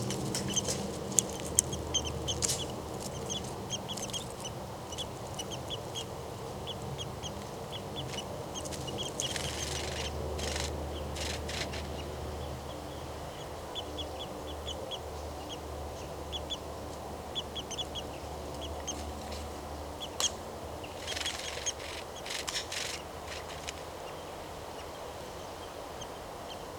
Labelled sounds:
Parrot Crossbill (Loxia pytyopsittacus)
- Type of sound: call
- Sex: female, male
- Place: Forêt Domaniale de Rambouillet (near Gambaiseuil), Yvelines, Île-de-France, France
- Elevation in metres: 170
- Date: 2017-10-28 12:30
- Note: 5 birds eating in Pinus laricio corsicana